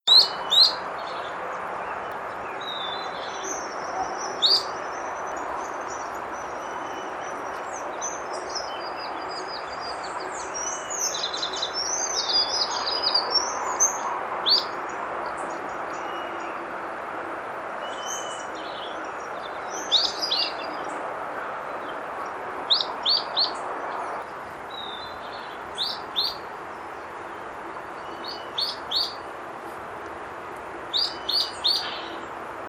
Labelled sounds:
Ochre-cheeked Spinetail (Synallaxis scutata)
- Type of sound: call
- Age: adult
- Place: Parque Estadual Altamiro de Moura Pacheco, Goianápolis, Goiás, Brazil
- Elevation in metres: 800
- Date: 2022-08-19 6:34